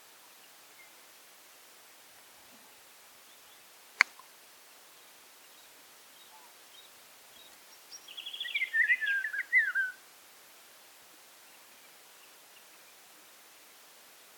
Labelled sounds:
Herero Chat (Namibornis herero)
- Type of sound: song